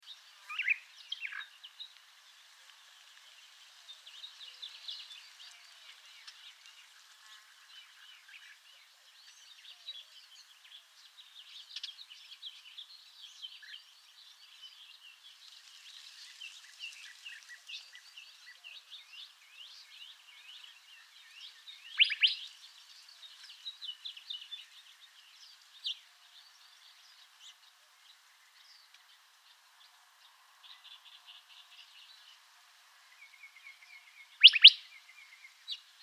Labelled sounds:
Curve-billed Thrasher (Toxostoma curvirostre)
- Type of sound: call
- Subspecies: celsum
- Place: Silver Creek, Perilla Mountains, Cochise County, Arizona, United States
- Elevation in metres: 1300
- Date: 2020-05-21 09:50
- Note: a couple of phrases then two calls